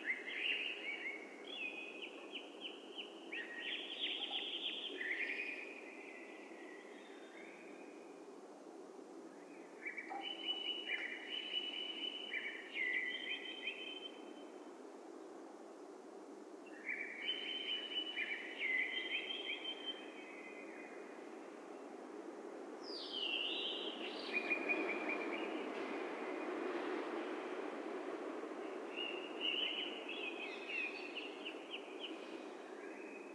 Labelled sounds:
Chinese Blackbird (Turdus mandarinus)
- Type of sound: dawn song